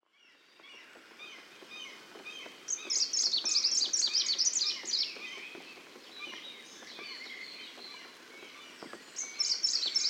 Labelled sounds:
Greenish Warbler (Phylloscopus trochiloides)
- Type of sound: song
- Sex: male
- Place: Haninge Municipality, Stockholms län, Sweden
- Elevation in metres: 50
- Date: 2023-06-18 06:00